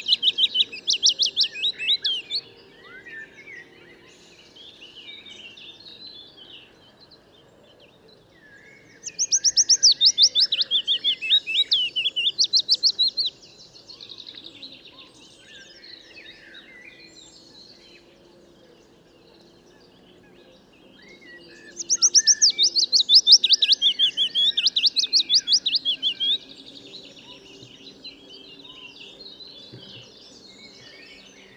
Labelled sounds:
Willow Warbler (Phylloscopus trochilus)
- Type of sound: song